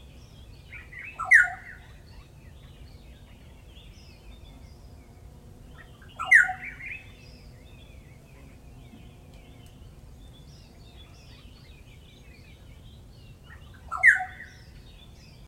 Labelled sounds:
Black-headed Oriole (Oriolus larvatus)
- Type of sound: song